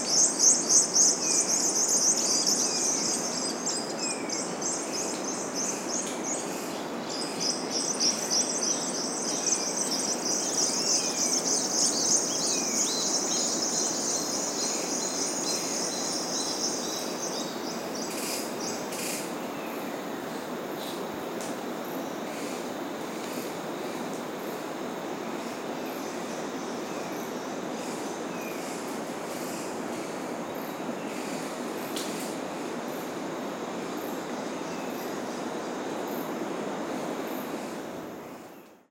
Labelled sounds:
White-collared Swift (Streptoprocne zonaris)